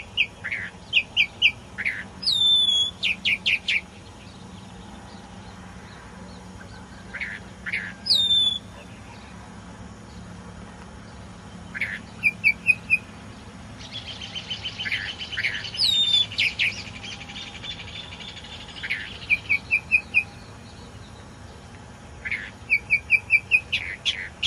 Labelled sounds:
Chalk-browed Mockingbird (Mimus saturninus)
- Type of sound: song